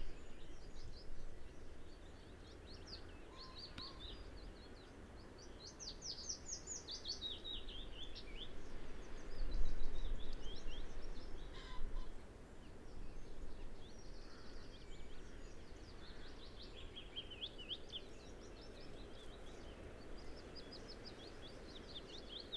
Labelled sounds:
Willow Warbler (Phylloscopus trochilus)
- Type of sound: song